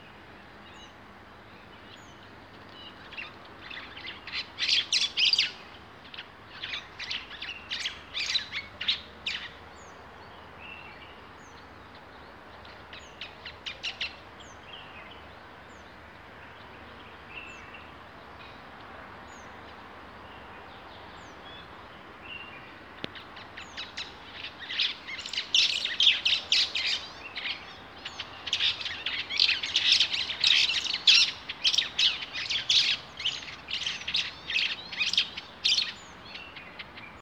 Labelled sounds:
White-browed Sparrow-Weaver (Plocepasser mahali)